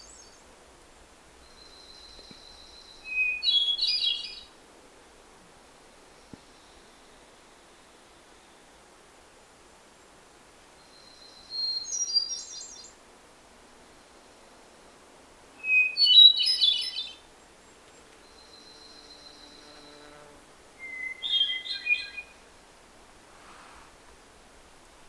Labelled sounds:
Hermit Thrush (Catharus guttatus)
- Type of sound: song